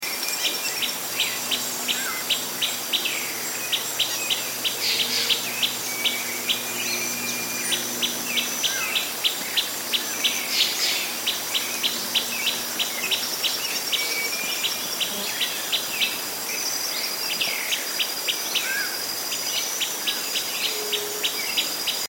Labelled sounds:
Tropical Pewee (Contopus cinereus)
- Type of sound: call, chamados/calls
- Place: Parque Estadual Lago Azul, Campo Mourao, Paraná, Brazil
- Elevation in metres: 630
- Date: 2012-08-28